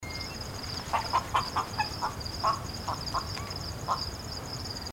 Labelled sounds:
Black-crowned Night Heron (Nycticorax nycticorax)
- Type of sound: alarm call, flight call
- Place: Tres Rios Overbank Wetlands, Maricopa County, Arizona, United States
- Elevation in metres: 300
- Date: 2014-07-19 08:22